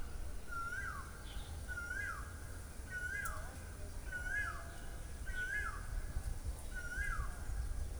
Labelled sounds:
Asian Koel (Eudynamys scolopaceus)
- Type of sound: song
- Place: Xia Men Shi, Fu Jian Sheng, China
- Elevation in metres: 120
- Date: 2023-04-27 09:24